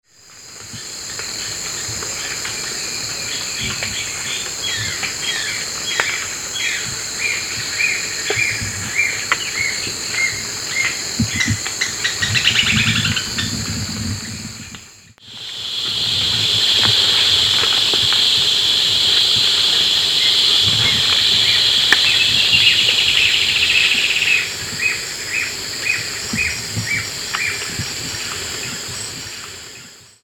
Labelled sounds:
Brown Nunlet (Nonnula brunnea)
- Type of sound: song
- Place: Napo: Campococha area, Ecuador
- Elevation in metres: 640
- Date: 1995-12-27 09:35